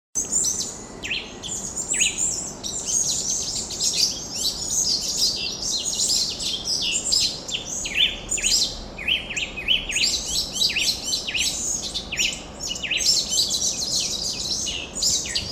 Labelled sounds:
Ochre-breasted Tanager (Chlorothraupis stolzmanni)
- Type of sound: song
- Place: Pichincha: Reserva Natural Kapari, San Miguel de los Bancos, Ecuador
- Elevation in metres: 950
- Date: 2021-06-21 07:32